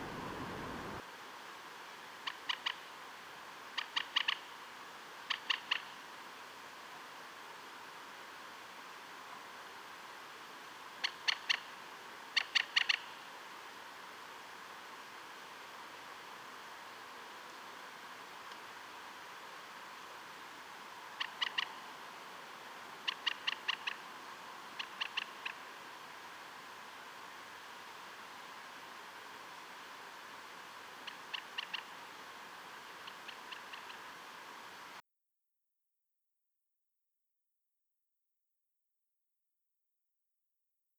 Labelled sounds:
Common Moorhen (Gallinula chloropus)
- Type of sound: nocturnal flight call
- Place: Théville, Manche, Normandie, France
- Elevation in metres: 70
- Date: 2020-04-08 23:30